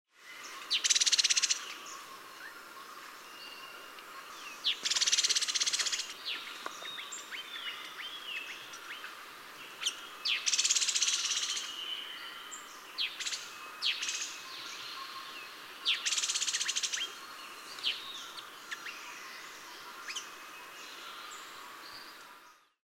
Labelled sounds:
White-breasted Parrotbill (Psittiparus ruficeps)
- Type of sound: call
- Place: Eagle Nest, Lama camp area, Arrunachal Pradesh, India
- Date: 2018-03-30 08:00